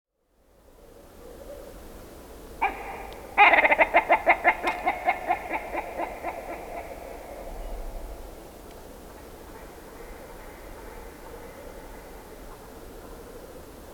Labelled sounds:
Willow Ptarmigan (Lagopus lagopus)
- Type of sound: song
- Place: Älvdalen Municipality, Dalarna County, Sweden
- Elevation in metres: 700
- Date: 2022-05-29 03:00